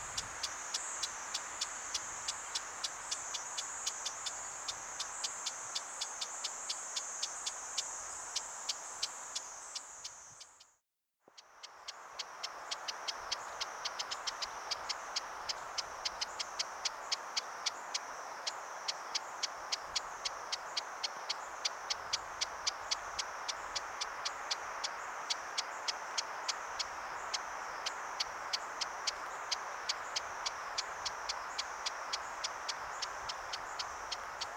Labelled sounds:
Dalat Bush Warbler (Locustella idonea)
- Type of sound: call